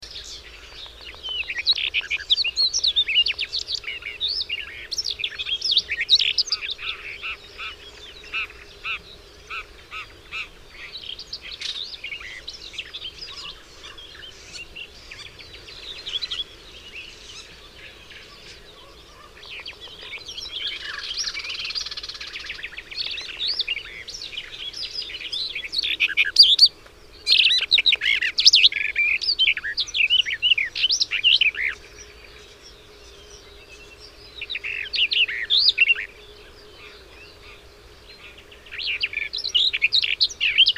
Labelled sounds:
Barred Warbler (Curruca nisoria)
- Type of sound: song
- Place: Bald Mountain village (okolice wsi Łysa góra), Poland
- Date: 2012-05-22 5:00
- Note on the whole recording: song in the 'butterfly flight like' with sound of wing beats - from the beginning and after in the: 19:5s; 23:0 s; 27:0s; 1:02; sound of the wings can be heard from about 10 m distance In the human origin shrubs matching species “habitat pattern” => of broad leafed willows (here Salix pentandra L. – bay willow and Salix aurita - eared willow, Salix cinerea - grey willow) in the waley of small peatbog valley of river (most usual for slow streamed, meandering peat bogs river valleys ) in the presence of Red-backed Shrike - Lanius collurio